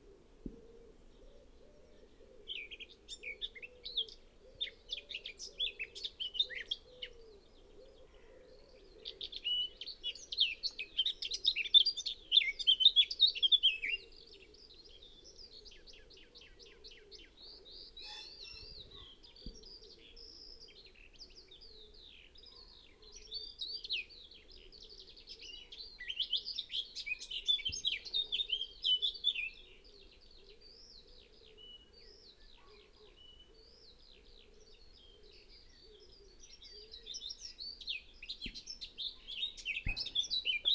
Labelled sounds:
Eurasian Blackcap (Sylvia atricapilla)
- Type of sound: song